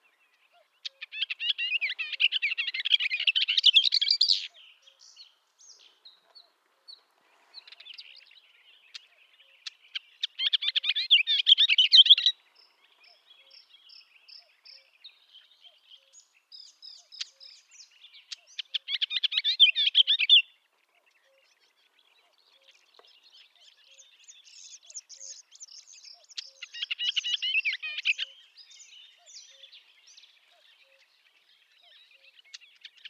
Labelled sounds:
Booted Warbler (Iduna caligata)
- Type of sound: song
- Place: Korgalzhyn nature reserve, Aqmola province, Kazakhstan
- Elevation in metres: 330
- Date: 2009-05-19 08:00
- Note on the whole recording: Sparse, low riverine shrub. Normalised, 12dB HP 800Hz